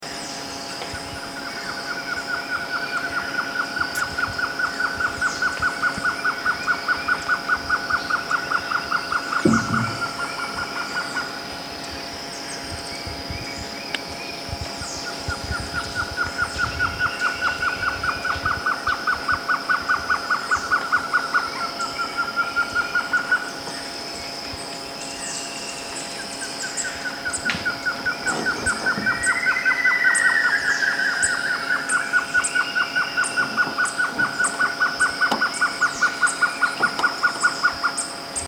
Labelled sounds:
Blue-crowned Trogon (Trogon curucui)
- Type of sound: song
- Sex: male
- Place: Novo Progresso, State of Pará, Brazil
- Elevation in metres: 260
- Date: 2019-06-18 07:30